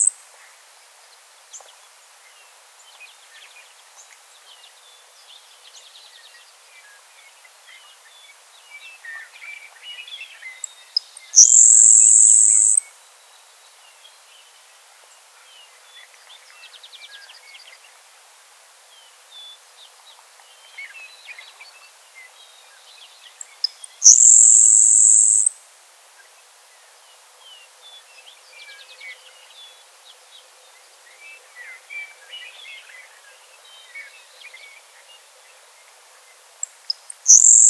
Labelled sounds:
Grasshopper Sparrow (Ammodramus savannarum)
- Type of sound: song